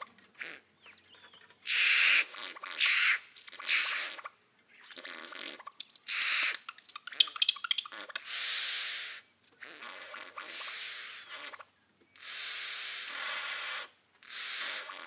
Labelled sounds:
Spotted Bowerbird (Chlamydera maculata)
- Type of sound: call, song
- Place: Bowra Station, near Cunnamulla, Queensland, Australia
- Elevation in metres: 200
- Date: 2015-10-15 09:30
- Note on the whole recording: Various calls from two birds near bower